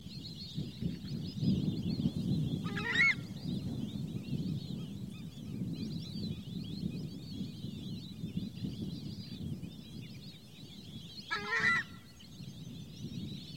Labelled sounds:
Southern Screamer (Chauna torquata)
- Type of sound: song
- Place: Laguna, Santa Catarina, Brazil
- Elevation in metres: 0
- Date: 2011-11-25 08:00